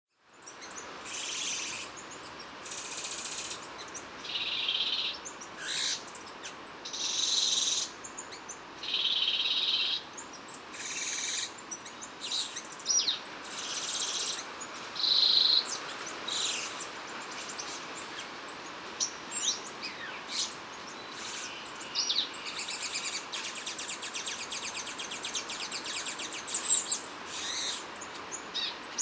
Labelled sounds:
Thick-billed Euphonia (Euphonia laniirostris)
- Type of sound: song
- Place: Galeta mangroves, Panama
- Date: 2015-03-06 16:00